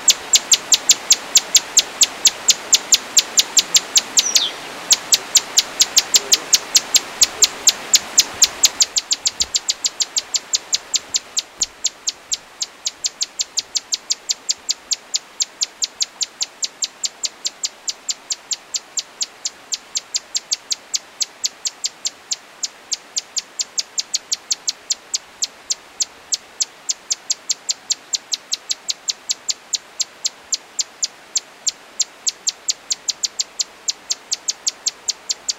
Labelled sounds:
Scaly-breasted Cupwing (Pnoepyga albiventer)